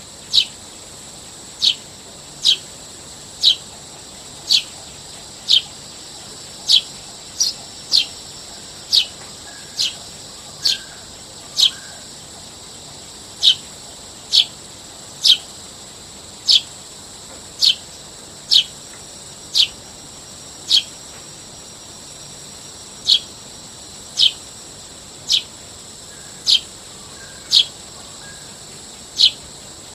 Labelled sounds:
Eurasian Tree Sparrow (Passer montanus)
- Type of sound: call